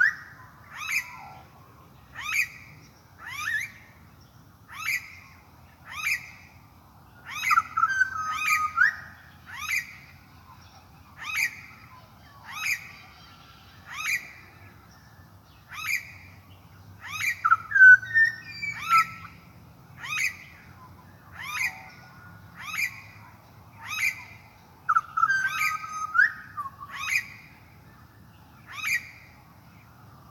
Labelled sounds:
Blue-faced Honeyeater (Entomyzon cyanotis)
- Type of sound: dawn song